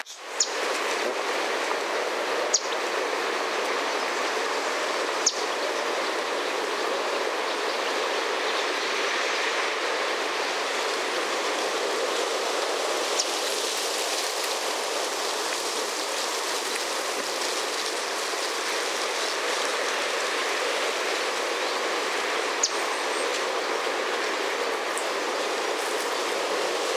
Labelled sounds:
American Yellow Warbler (Setophaga aestiva)
- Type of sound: alarm call, call
- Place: Vestervig, Thisted Municipality, North Denmark Region, Denmark
- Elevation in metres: 0
- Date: 2022-10-09 16:00